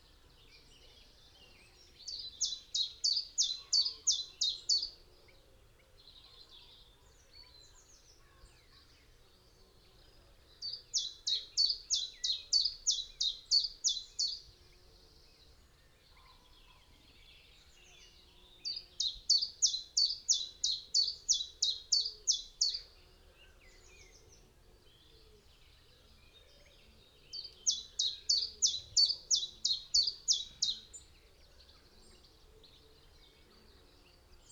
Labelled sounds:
Common Chiffchaff (Phylloscopus collybita)
- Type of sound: song